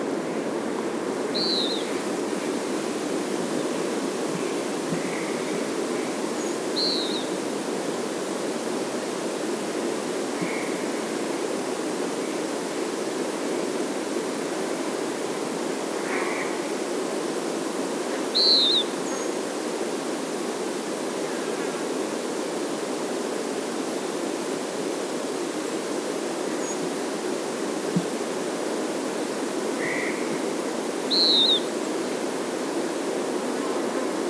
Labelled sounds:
Western Wood Pewee (Contopus sordidulus)
- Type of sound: call
- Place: Backbone Trailhead, San Gabriel Mountains, San Bernardino County, California, United States
- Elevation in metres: 2500
- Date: 2019-07-21 15:06
- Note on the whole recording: Recorded in an area of open forest with Jeffrey Pine, sugar pine, and white fir. Equipment: Sony PCM-M10, Sennheiser ME62, and a Telinga 22 inch parabola hand-held. Edits: trimmed and normalized to -3 dB